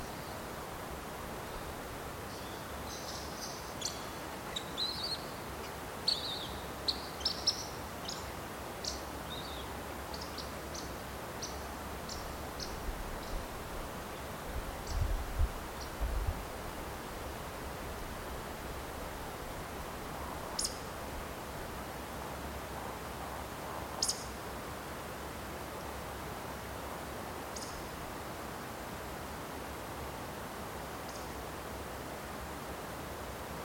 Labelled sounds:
Eurasian Woodcock (Scolopax rusticola)
- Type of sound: song
- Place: Ruotila, Kouvola, Kymenlaakso, Finland
- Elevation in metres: 40
- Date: 2016-07-20 01:50
- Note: two birds meeting during display flight